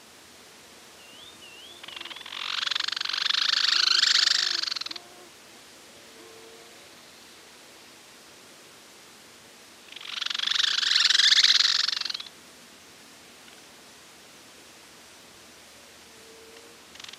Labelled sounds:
Yellow-chinned Spinetail (Certhiaxis cinnamomeus)